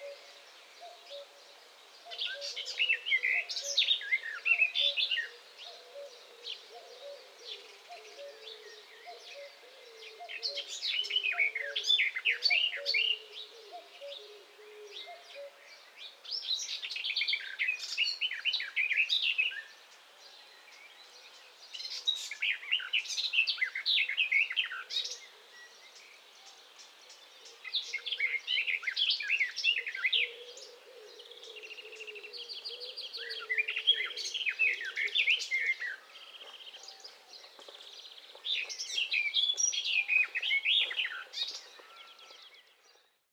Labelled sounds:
Garden Warbler (Sylvia borin)
- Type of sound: song